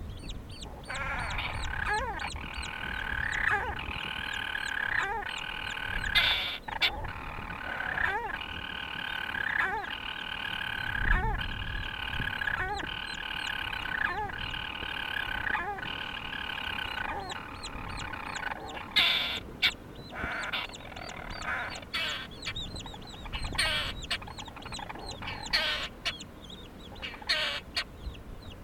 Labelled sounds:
European Storm Petrel (Hydrobates pelagicus)